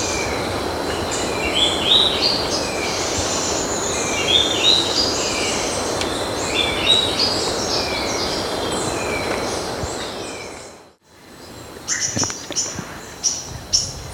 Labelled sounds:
Grey-throated Leaftosser (Sclerurus albigularis)